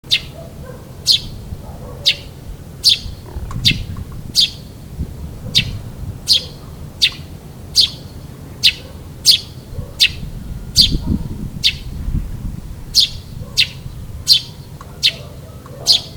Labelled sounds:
Eurasian Tree Sparrow (Passer montanus)
- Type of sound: call, song
- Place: Sibirtsevo, Chernigovskiy rayon, Primorskiy kray, Russian Federation
- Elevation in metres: 70
- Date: 2015-05-02 08:00